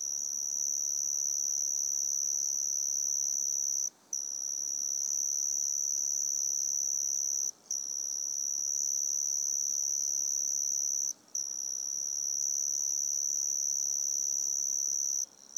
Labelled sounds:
Polionemobius taprobanense
- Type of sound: calling song